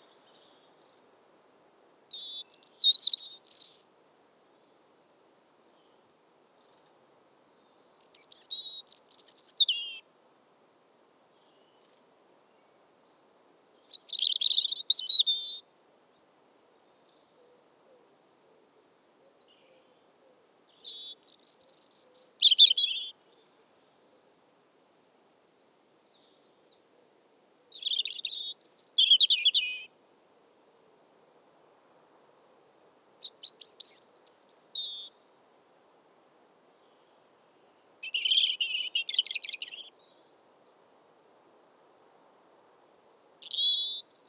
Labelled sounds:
European Robin (Erithacus rubecula)
- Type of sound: song